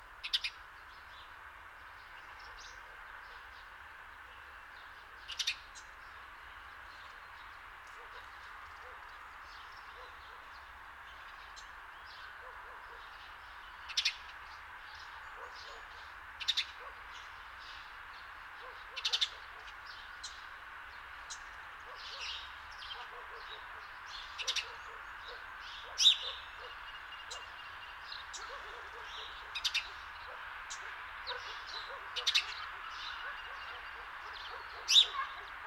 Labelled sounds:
House Sparrow (Passer domesticus)
- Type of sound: call
- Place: Iztapalapa (near Ciudad de México), Ciudad de México, Mexico
- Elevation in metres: 2200
- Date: 2021-01-27 07:30